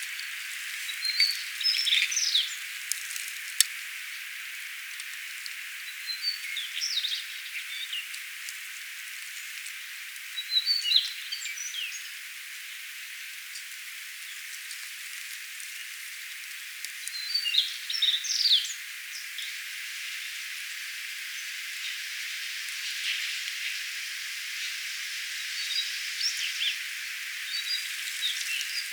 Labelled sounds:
Daurian Redstart (Phoenicurus auroreus)
- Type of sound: song
- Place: Rechka Mishiha village at Baikal Ringing Station, Tankhoy, Irkutsk, Russian Federation
- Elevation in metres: 461
- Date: 2018-05-27 14:17